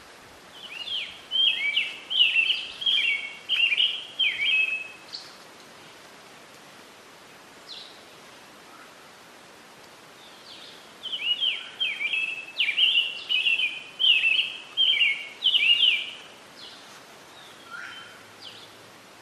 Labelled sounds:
Plumbeous-backed Thrush (Turdus reevei)
- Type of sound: song